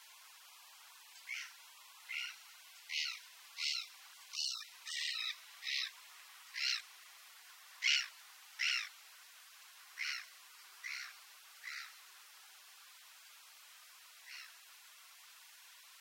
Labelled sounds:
Black-headed Gull (Chroicocephalus ridibundus)
- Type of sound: nocturnal flight call
- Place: Bremerhaven, Bremen, Germany
- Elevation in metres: 10
- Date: 2021-05-19 02:00